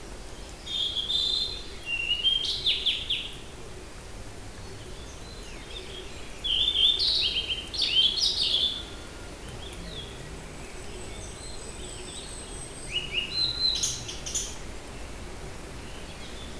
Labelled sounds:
Blue-and-white Flycatcher (Cyanoptila cyanomelana)
- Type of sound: song